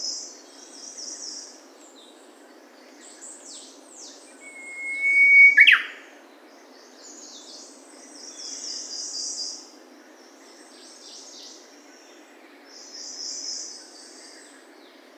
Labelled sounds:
Japanese Bush Warbler (Horornis diphone)
- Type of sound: song